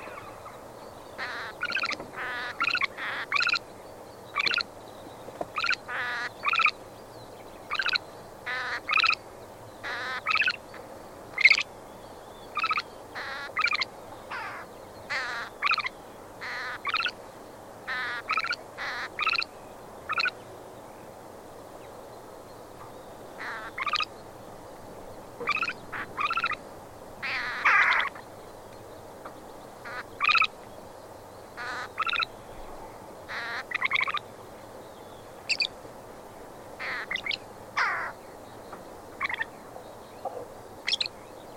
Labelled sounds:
Great Grey Shrike (Lanius excubitor)
- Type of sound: song